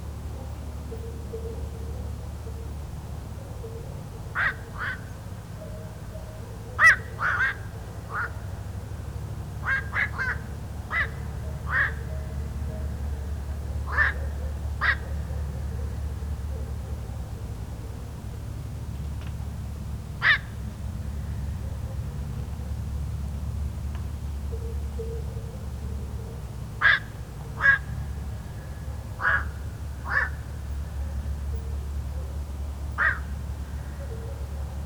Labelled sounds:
Black-crowned Night Heron (Nycticorax nycticorax)
- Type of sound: nocturnal flight call
- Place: Lasseubetat, Pyrénées-Atlantiques, Nouvelle-Aquitaine, France
- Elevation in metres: 300
- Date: 2021-10-10 21:09